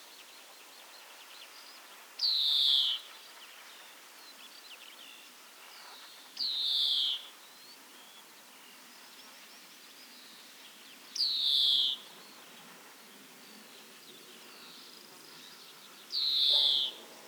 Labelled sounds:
European Greenfinch (Chloris chloris)
- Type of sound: song